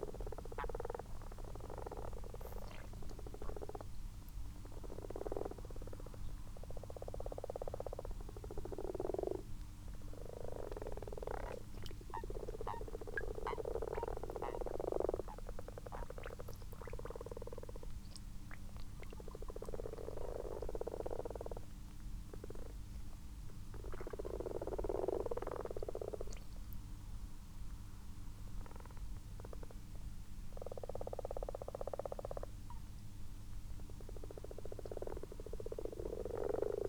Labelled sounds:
Common Frog (Rana temporaria)
- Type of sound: advertisement call